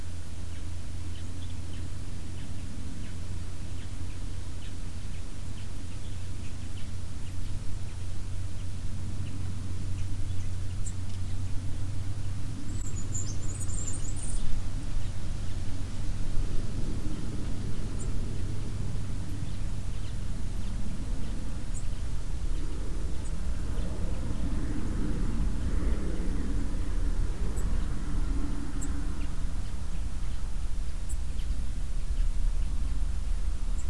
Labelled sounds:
Dusky Grasswren (Amytornis purnelli)
- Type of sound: call, song
- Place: Honeymoon Range, Barkly Shire, Northern Territory, Australia
- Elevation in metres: 380
- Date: 2017-05-27 07:37
- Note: ARU recording. Features a single song sequence followed by multiple contact calls